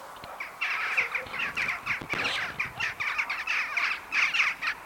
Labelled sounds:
Western Jackdaw (Coloeus monedula)
- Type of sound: call, flight call
- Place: Rodersdorf, Dorneck, Solothurn, Switzerland
- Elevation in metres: 360
- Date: 2021-12-03 16:20